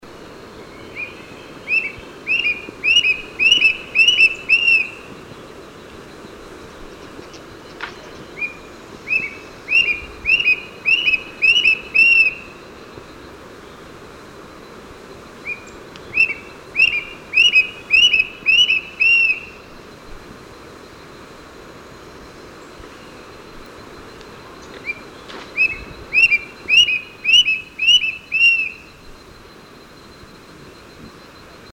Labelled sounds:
Bright-rumped Attila (Attila spadiceus)
- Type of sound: song
- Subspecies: parambae
- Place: Pichincha: ridge between Río Mindo and Río Nambillo, 3 km SE Mindo, Ecuador
- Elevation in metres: 1500
- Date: 1992-08-04 07:00